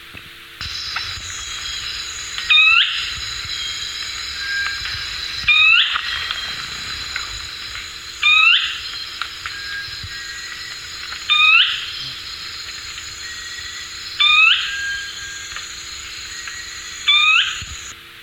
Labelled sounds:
Brownish Twistwing (Cnipodectes subbrunneus)
- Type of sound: song
- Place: Kapawi Lodge, 170km SE Puyo, Pastaza Province, Ecuador
- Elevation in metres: 260
- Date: 2001-04-08 08:00